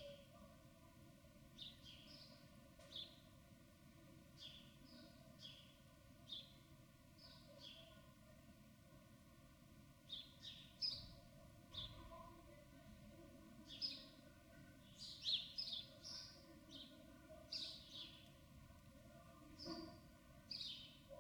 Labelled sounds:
House Sparrow (Passer domesticus)